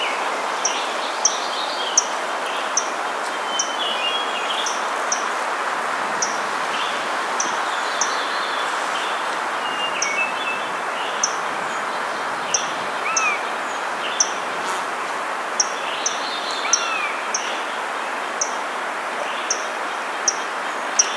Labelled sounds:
Yellow-eyed Junco (Junco phaeonotus)
- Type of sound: call
- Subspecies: palliatus
- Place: Ramsey Canyon, Arizona, United States
- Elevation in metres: 1800
- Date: 2015-06-04 12:20